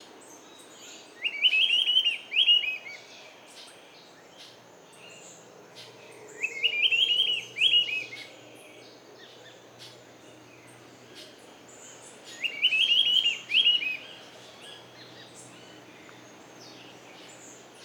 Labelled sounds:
Bright-rumped Attila (Attila spadiceus)
- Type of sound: song
- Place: Cahuita, Limón Province, Costa Rica
- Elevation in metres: 10
- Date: 2018-02-27 06:00